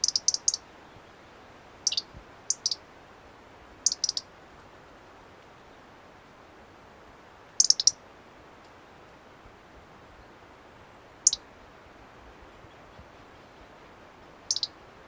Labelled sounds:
European Robin (Erithacus rubecula)
- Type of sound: call